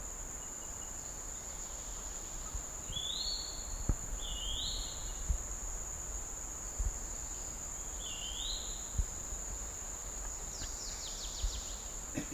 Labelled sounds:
Sao Tome Grosbeak (Crithagra concolor)
- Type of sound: call
- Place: Monte Carmo, Sao Tome
- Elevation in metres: 130
- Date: 2016-08-12 16:00